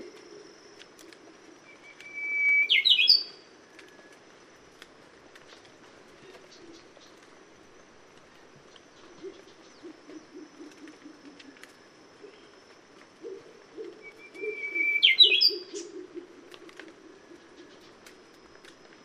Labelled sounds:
Fiji Bush Warbler (Horornis ruficapilla)
- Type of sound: song